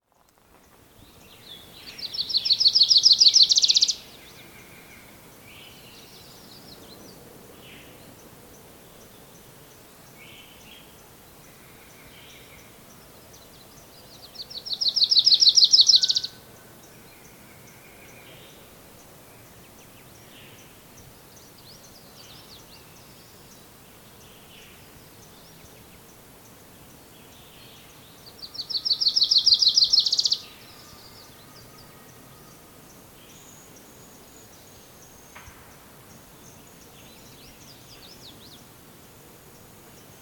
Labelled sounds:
Grace's Warbler (Setophaga graciae)
- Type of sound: song
- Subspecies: graciae
- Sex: male
- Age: adult
- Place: Rose Canyon, Santa Catalina Mtns, Pima County, Arizona, United States
- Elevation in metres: 2100
- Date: 2022-06-01 06:41
- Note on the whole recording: Singing from middle levels of a tall pine tree in open conifer forest